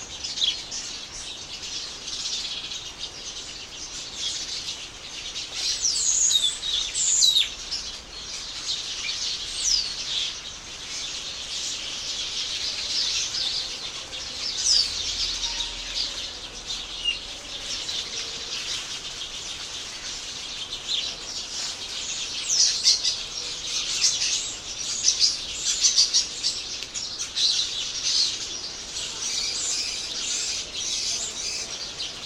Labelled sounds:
House Sparrow (Passer domesticus)
- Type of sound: call